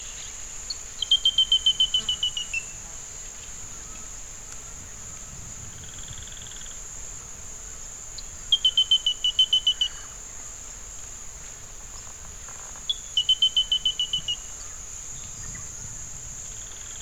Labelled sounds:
Grey-breasted Crake (Laterallus exilis)
- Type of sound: call
- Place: Transpantaneira, Mato Grosso, Brazil
- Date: 2005-07-29 11:30
- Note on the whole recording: ID certainty 100%. (Archiv. tape 377 side B track 11 seq. A)